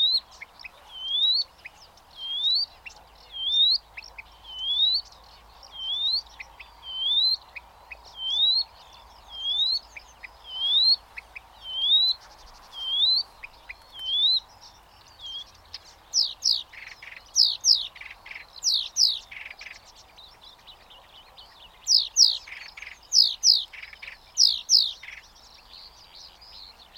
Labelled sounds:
Blyth's Reed Warbler (Acrocephalus dumetorum)
- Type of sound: song